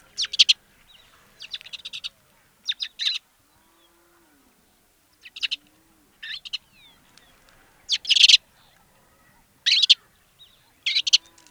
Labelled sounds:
Shelley's Sparrow (Passer shelleyi)
- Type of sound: call